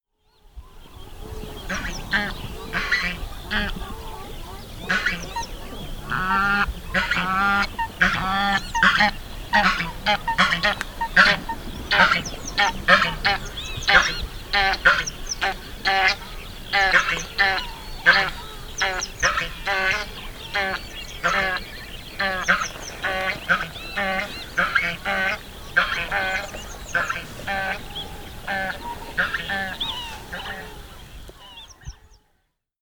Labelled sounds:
Swan Goose (Anser cygnoides)
- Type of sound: flight call
- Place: Santmargats, Zavkhan, Mongolia
- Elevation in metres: 1500
- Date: 2019-06-01 08:00
- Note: Presumed pair flying 50m (150 ft) overhead. Unsure of hour